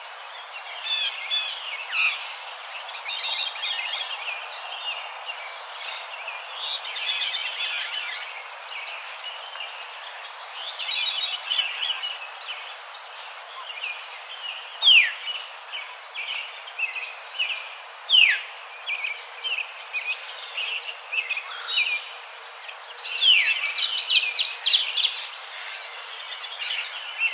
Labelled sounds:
Veery (Catharus fuscescens)